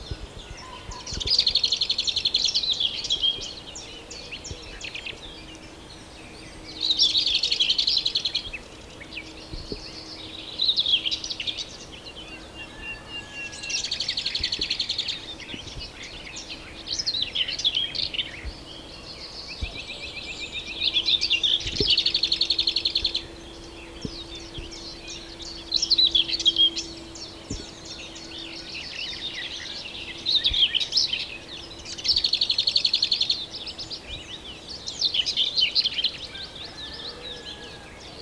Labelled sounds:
Lesser Whitethroat (Curruca curruca)
- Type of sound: song
- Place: Arrondissement d'Abbeville (near Le Crotoy), Somme, Hauts-de-France, France
- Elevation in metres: 10
- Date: 2023-05-19 07:19
- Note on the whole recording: Normalized at -3 dB SNR(ISO/ITU) of -33.70 dB